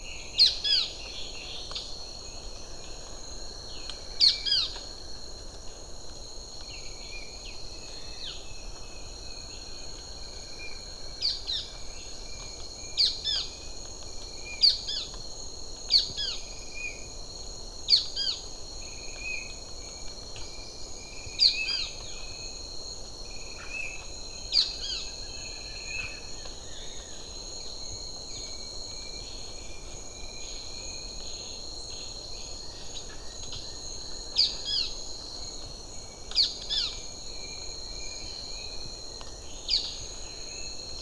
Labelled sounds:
White-flanked Antwren (Myrmotherula axillaris)
- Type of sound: call
- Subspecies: melaena
- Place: Tabajos tracks, Sao Gabriel da Cachoeira, Amazonas, Brazil
- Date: 2006-07-22 07:30
- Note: ID certainty 100%. (Archiv. tape 393 side A track 12 seq. A)